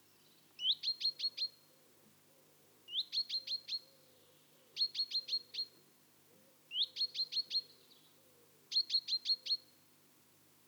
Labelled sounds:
Common Chaffinch (Fringilla coelebs)
- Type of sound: call
- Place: Norsbo, Falun, Dalarna, Sweden
- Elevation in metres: 140
- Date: 1979-04-22 05:00